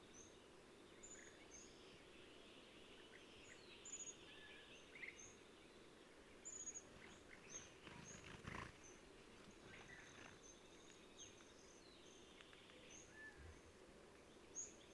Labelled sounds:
Blue-throated Mountaingem (Lampornis clemenciae)